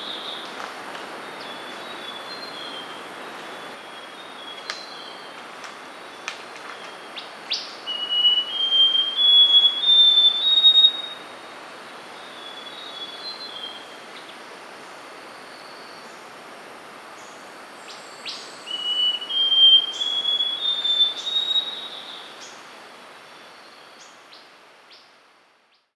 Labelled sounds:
Scaly-crowned Babbler (Malacopteron cinereum)